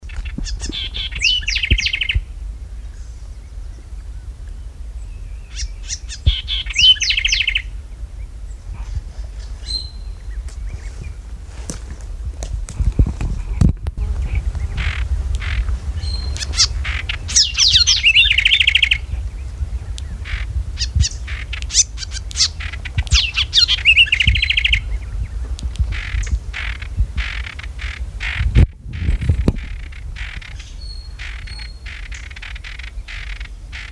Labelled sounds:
House Wren (Troglodytes aedon)
- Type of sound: song
- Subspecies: beani
- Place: San Gervasio, Cozumel, Quintana Roo, Mexico
- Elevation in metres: 10
- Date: 1995-01-11 10:00